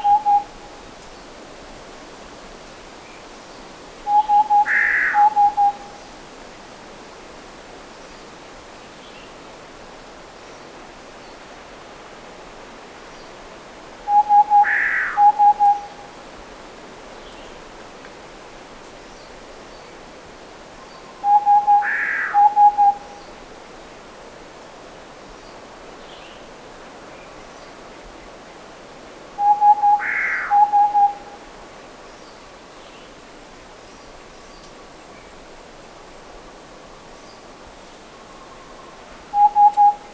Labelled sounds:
East Coast Boubou (Laniarius sublacteus)
- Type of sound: song